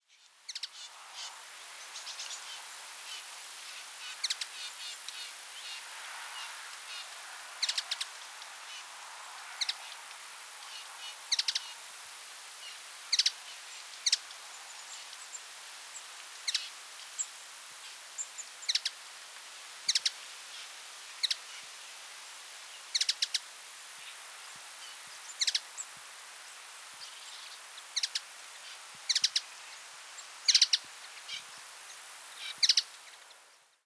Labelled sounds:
Common Linnet (Linaria cannabina)
- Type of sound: call
- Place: Great Britain (near Goldcliff), Newport, Wales, United Kingdom
- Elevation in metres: 10
- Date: 2021-09-01 12:14